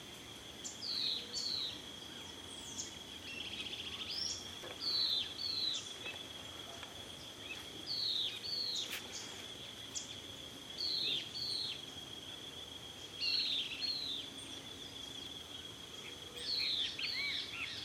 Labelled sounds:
Euler's Flycatcher (Lathrotriccus euleri)
- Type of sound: song
- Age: adult
- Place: Caturaí-Goiás Rio dos peixes, Brazil
- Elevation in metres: 700
- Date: 2023-05-25 6:59
- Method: in the hand